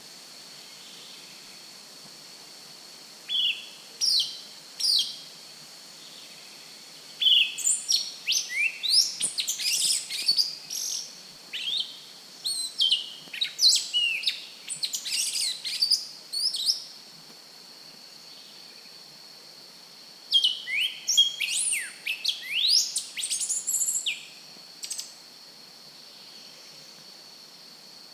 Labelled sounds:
Yellow-legged Thrush (Turdus flavipes)
- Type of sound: song